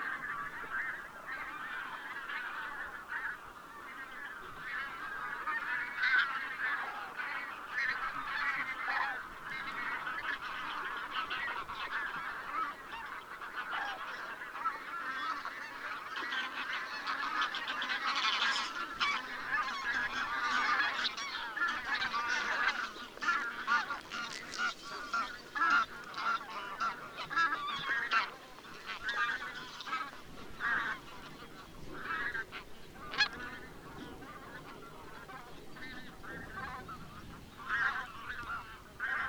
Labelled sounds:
Taiga Bean Goose (Anser fabalis)
- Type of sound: call